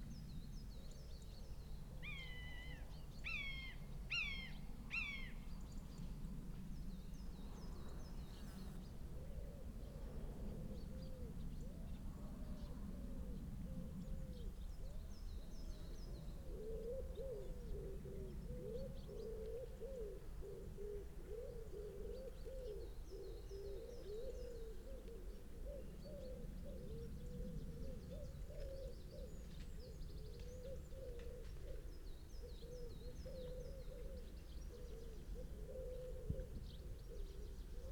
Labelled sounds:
Common Buzzard (Buteo buteo)
- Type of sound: call